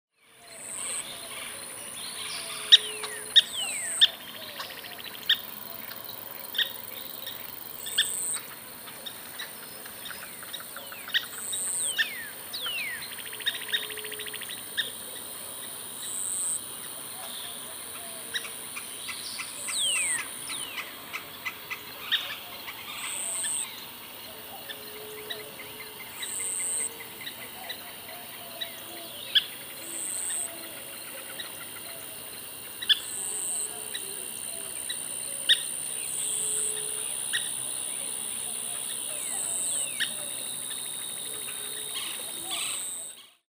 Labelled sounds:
Couch's Kingbird (Tyrannus couchii)
- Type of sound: call
- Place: Bentsen-Rio Grande SP, Texas, United States
- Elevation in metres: 40
- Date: 2015-05-12 20:04